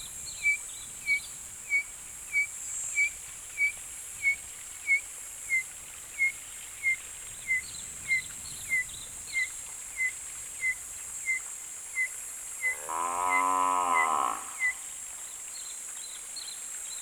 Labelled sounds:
Pririt Batis (Batis pririt)
- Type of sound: song